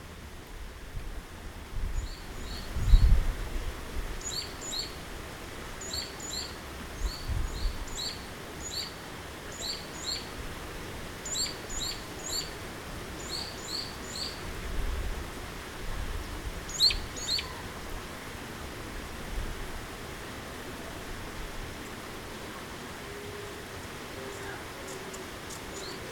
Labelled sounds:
Chiguanco Thrush (Turdus chiguanco)
- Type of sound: call
- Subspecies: anthracinus
- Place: Mina Clavero, Córdoba, Argentina
- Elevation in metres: 1000
- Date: 2021-10-09 14:30
- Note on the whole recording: Bosque del Chaco Serrano en la Quebrada la Gloria (finales de la estación seca)